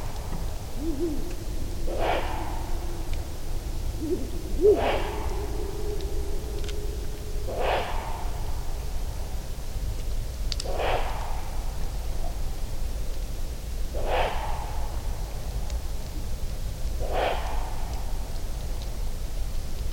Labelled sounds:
Ural Owl (Strix uralensis)
- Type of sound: song